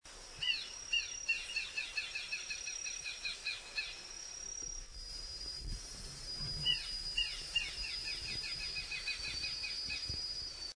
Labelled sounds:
Grey-hooded Flycatcher (Mionectes rufiventris)
- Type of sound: call, song
- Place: Sendero Timbó, Iguazu National Park, Misiones, -25.44, -54.26, Argentina
- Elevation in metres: 220
- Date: 1999-11-13 09:30
- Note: Songs or calls of a single flycatcher